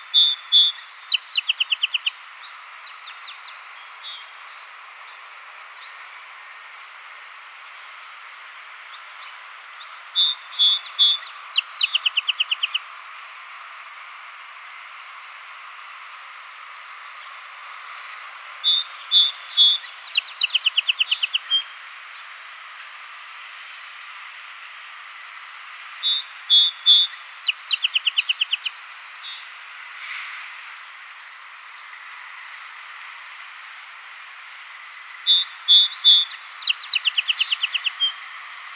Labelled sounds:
Song Sparrow (Melospiza melodia)
- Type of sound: song